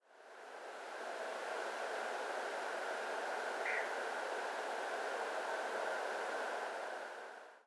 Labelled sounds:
Little Bittern (Ixobrychus minutus)
- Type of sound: flight call
- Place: Tychy Hetmańska (near Tychy), Tychy, śląskie, Poland
- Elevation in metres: 260
- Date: 2019-06-06 00:22
- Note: Nocturnal recording in the city, high pass filter 400 Hz, 48 dB, low pass filter 3000 Hz, 6 dB, ZOOM H1